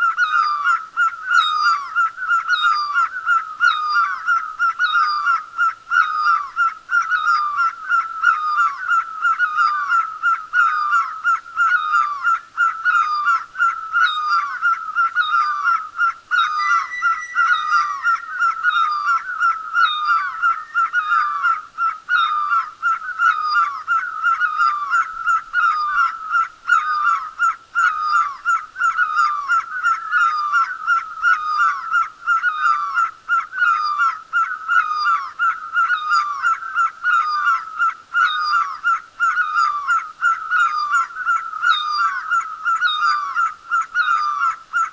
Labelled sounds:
Great Barbet (Psilopogon virens)
- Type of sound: song